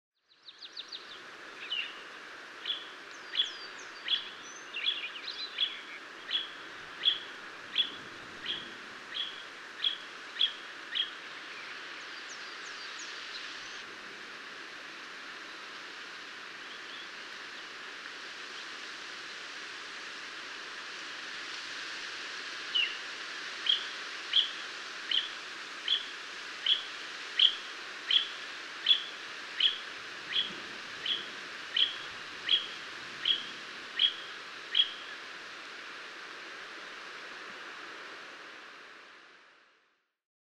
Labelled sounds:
Lesser Honeyguide (Indicator minor)
- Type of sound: song
- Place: Mutinondo Wilderness area, Northern Province, Zambia
- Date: 2016-09-13 09:30